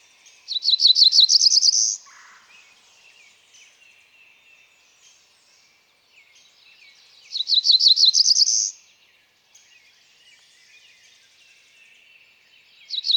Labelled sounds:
Cerulean Warbler (Setophaga cerulea)